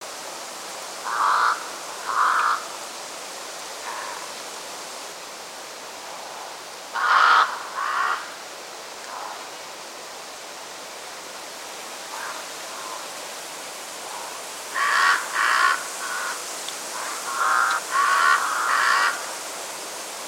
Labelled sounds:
Brown-necked Raven (Corvus ruficollis)
- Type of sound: call
- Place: Monte Gordo NP, Sao Nicolau, Cape Verde
- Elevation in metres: 1000
- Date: 2019-01-28 13:30